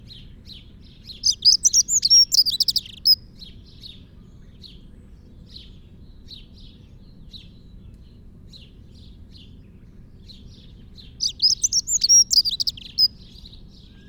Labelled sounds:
Dunnock (Prunella modularis)
- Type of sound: song
- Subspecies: occidentalis
- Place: Ryedale District (near Helperthorpe), North Yorkshire, England, United Kingdom
- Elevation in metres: 80
- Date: 2019-02-06 07:26